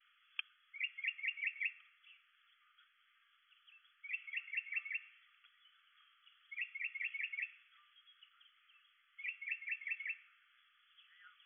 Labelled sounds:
Bocage's Bushshrike (Chlorophoneus bocagei)
- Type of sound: song
- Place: Yaoundé, valley between Emama and Febe village, Cameroon
- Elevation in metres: 800
- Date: 2023-05-24 08:00